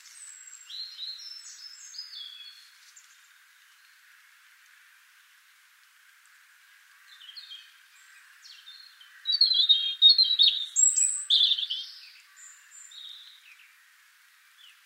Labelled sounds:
European Robin (Erithacus rubecula)
- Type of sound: song